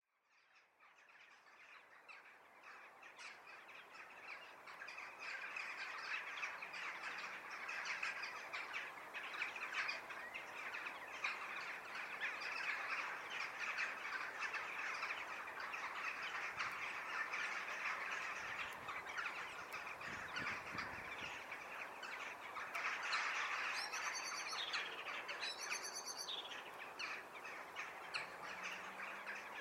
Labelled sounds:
Western Jackdaw (Coloeus monedula)
- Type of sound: call, flight call
- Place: Brederolaan, Eindhoven, Noord-Brabant, Netherlands
- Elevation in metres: 20
- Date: 2023-01-27 16:56